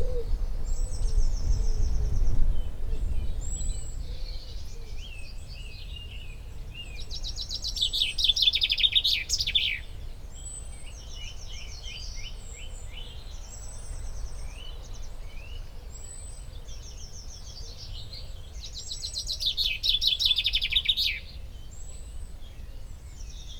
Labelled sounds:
Common Chaffinch (Fringilla coelebs)